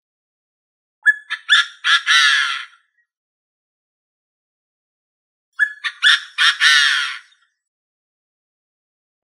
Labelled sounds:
Chinese Francolin (Francolinus pintadeanus)
- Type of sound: song
- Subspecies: pintadeanus
- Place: Shenzhen, Guangdong, China
- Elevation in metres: 130
- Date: 2019-07-08 07:00